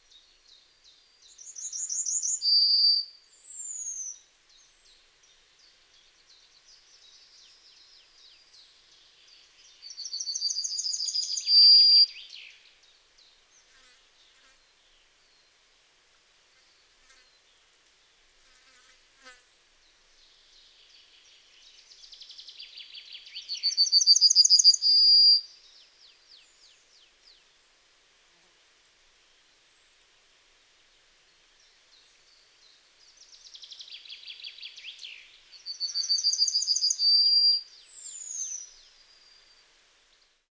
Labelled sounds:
Yellowhammer (Emberiza citrinella)
- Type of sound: song